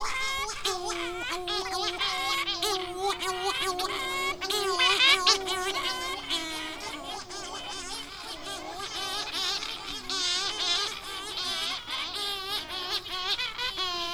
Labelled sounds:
Cory's Shearwater (Calonectris borealis)
- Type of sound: nocturnal flight call, song
- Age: adult
- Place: Fajã da Serreta, Angra do Heroísmo, Azores, Portugal
- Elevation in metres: 50
- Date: 2022-04-30 20:41